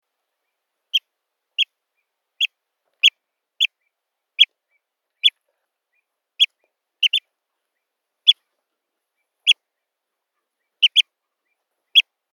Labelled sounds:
Pied Avocet (Recurvirostra avosetta)
- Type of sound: call
- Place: Świnoujście, West Pomeranian Voivodeship, Poland
- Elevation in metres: 0
- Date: 2023-06-25 11:30